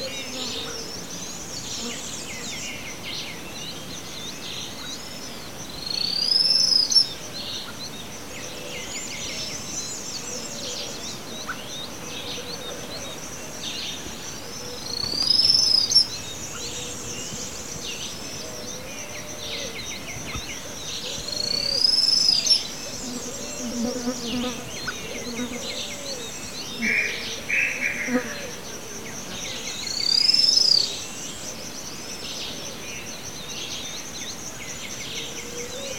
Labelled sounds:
Plain Inezia (Inezia inornata)
- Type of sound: song